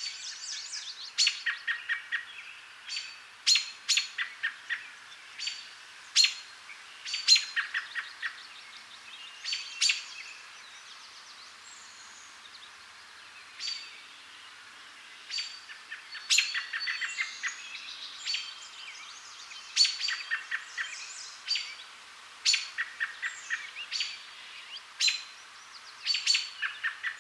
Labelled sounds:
American Robin (Turdus migratorius)